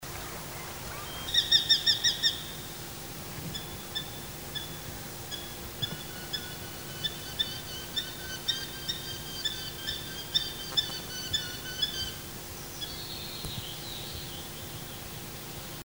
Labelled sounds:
Eurasian Hobby (Falco subbuteo)
- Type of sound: alarm of pair near nest
- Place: Hailuoto, Finland
- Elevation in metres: 2
- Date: 1982-07-02
- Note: Ref. tape B 449-456